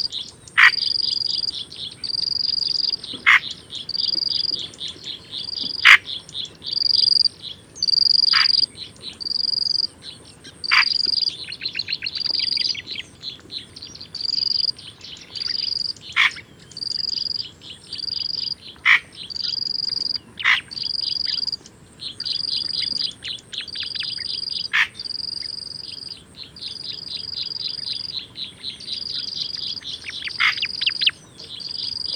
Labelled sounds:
Oriental Reed Warbler (Acrocephalus orientalis)
- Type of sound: call